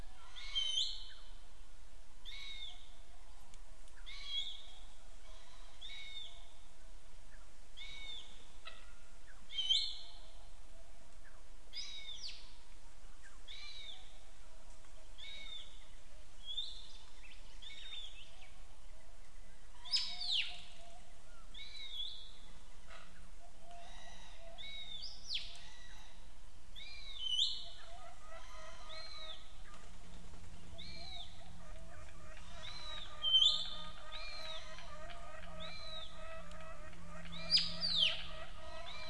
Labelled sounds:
Rufous Whistler (Pachycephala rufiventris)
- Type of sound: call, song
- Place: K08, Kakadu, West Arnhem Shire, Northern Territory, Australia
- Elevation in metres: 40
- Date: 2018-05-03 06:50